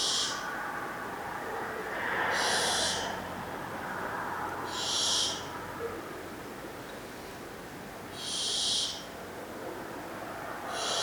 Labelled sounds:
Western Barn Owl (Tyto alba)